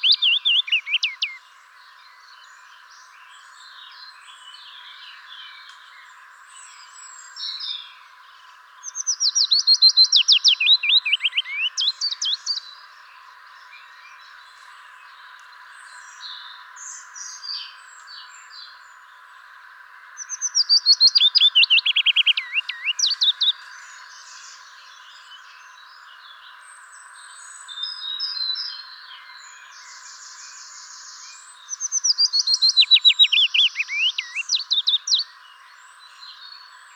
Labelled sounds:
Willow Warbler (Phylloscopus trochilus)
- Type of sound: song